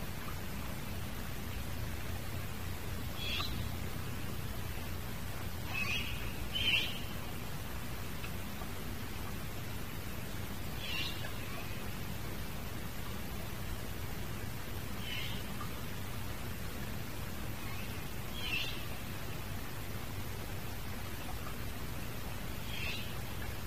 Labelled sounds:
Great Horned Owl (Bubo virginianus)
- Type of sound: call